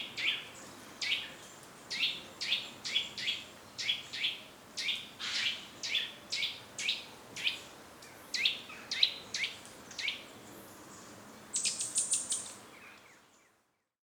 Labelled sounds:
Eurasian Nuthatch (Sitta europaea)
- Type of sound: call